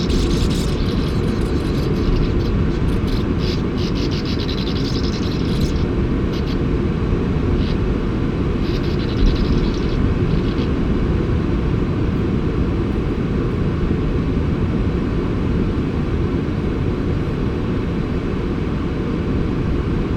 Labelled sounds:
Sand Martin (Riparia riparia)